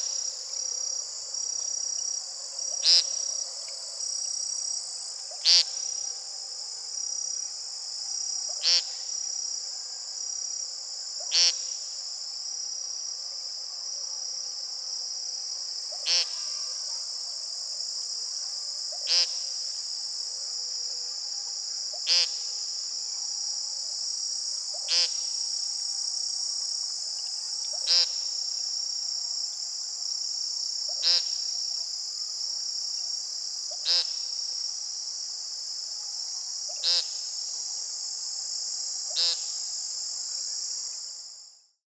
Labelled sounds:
American Woodcock (Scolopax minor)
- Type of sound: song